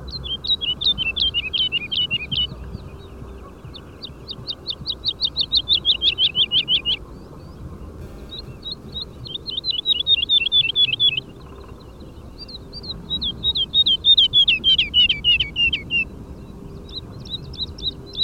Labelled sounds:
Woodlark (Lullula arborea)
- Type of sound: song